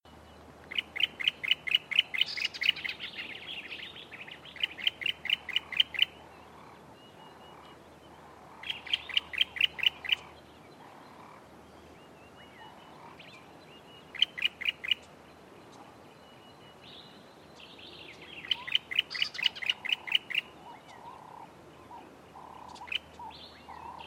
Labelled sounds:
Bar-throated Apalis (Apalis thoracica)
- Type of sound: call
- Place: Grahamstown, Western District, Eastern Cape, South Africa
- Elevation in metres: 500
- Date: 2019-04-28 09:30
- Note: Apalis seen and heard calling while foraging from bushes on the roadside in autumn